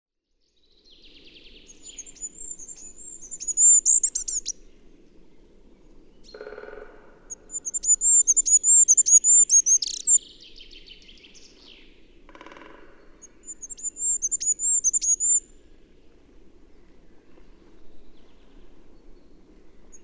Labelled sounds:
Goldcrest (Regulus regulus)
- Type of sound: song
- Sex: male
- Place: Gmina Płaska (near Gruszki), augustowski, podlaskie, Poland
- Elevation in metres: 130
- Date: 2018-04-08 5:10